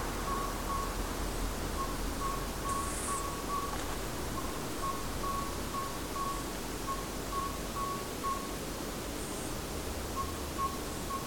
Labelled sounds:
Northern Saw-whet Owl (Aegolius acadicus)